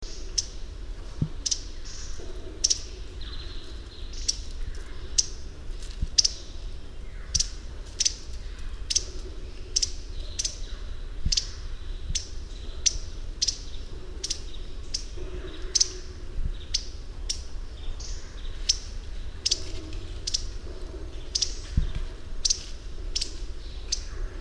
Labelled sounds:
Grey-bellied Tesia (Tesia cyaniventer)
- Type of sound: call
- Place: Mahananda WLS, West Bengal, India
- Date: 2006-01-15